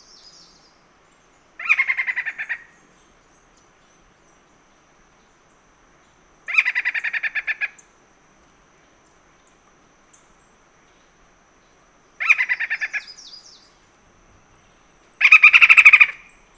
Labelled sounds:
Golden-headed Quetzal (Pharomachrus auriceps)
- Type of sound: call